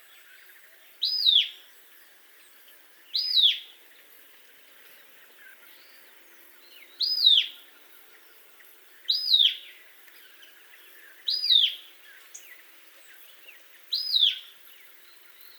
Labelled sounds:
Stripe-backed Antbird (Myrmorchilus strigilatus)
- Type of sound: call